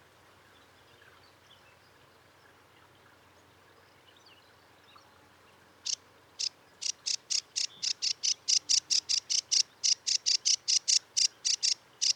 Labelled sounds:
Sedge Warbler (Acrocephalus schoenobaenus)
- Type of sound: song